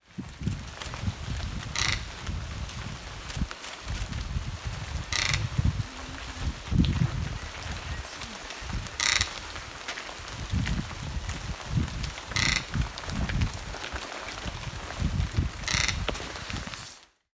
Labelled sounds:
Plate-billed Mountain Toucan (Andigena laminirostris)
- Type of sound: call
- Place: Santa Rosa Bird Lodge (The Birdwatcher's House), Ecuador
- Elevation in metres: 2100
- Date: 2019-01-14 06:30
- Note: Bird siting on tall snag and calling this 'rattle' sound in the rain. Second bird not vocalizing about 200 yards away also on top of a tree